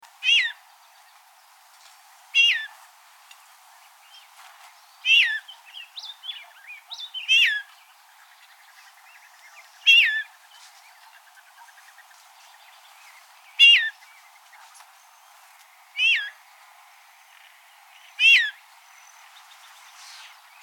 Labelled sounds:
Black-headed Grosbeak (Pheucticus melanocephalus)
- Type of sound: call
- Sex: female
- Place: Montezuma County, Colorado, United States
- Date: 2007-07-13 09:15